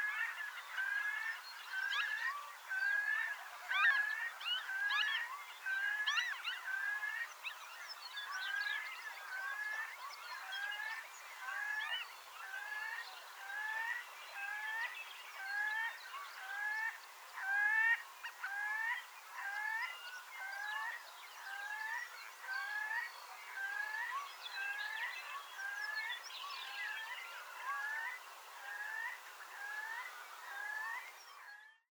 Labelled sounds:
Marbled Godwit (Limosa fedoa)
- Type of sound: flight song